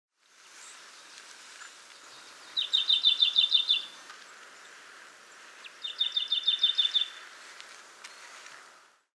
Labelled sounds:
Rufous-vented Tit (Periparus rubidiventris)
- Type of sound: song
- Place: Sela pass area, Arrunachal Pradesh, India
- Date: 2018-04-04 07:30